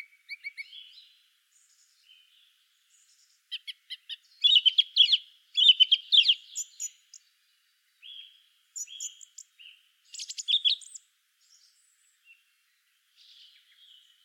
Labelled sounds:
Song Thrush (Turdus philomelos)
- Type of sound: song